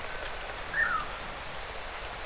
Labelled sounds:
Eared Poorwill (Nyctiphrynus mcleodii)
- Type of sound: song
- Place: Cerro de San Juan, Nayarit, Mexico
- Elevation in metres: 1000
- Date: 2002-03-30 05:30
- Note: ID certainty 100%. (Archiv. tape 144 side A track 6 seq. A)